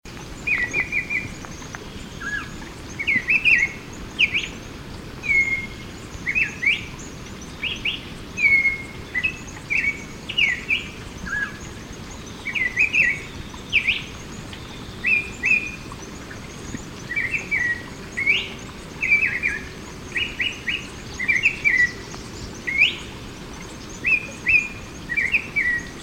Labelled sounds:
Chestnut-bellied Thrush (Turdus fulviventris)
- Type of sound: song
- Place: Napo: Cord. de los Guacamayos (1700-1800 m), Ecuador
- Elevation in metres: 1900
- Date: 1991-12-17